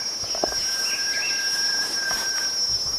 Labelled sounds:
Red-tailed Bristlebill (Bleda syndactylus)
- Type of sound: song
- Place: Buhoma, Bwindi Impenetrable Forest, Uganda
- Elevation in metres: 1500
- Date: 2013-02-20 11:00